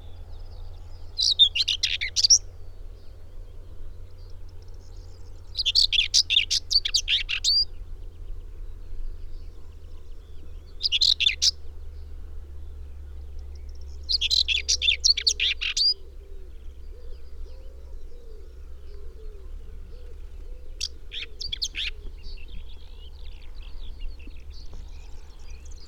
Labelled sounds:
Common Whitethroat (Curruca communis)
- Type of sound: song